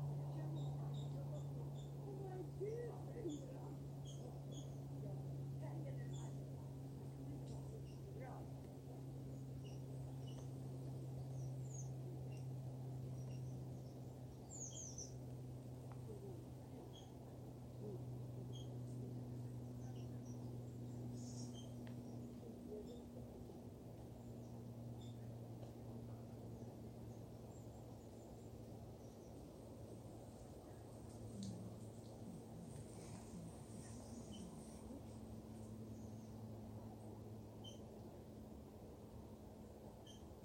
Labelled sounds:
Eurasian Wren (Troglodytes troglodytes)
- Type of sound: call